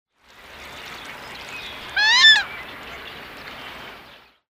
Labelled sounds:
Wood Duck (Aix sponsa)
- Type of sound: call
- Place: Lindo Lake, Lakeside, San Diego County, California, United States
- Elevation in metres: 120
- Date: 2018-01-26 07:23